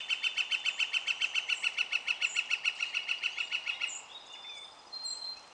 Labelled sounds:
Northern Flicker (Colaptes auratus)
- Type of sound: call
- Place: La Malbaie, Charlevoix-Est, Québec, Canada
- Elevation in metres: 100
- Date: 2017-05-05 09:30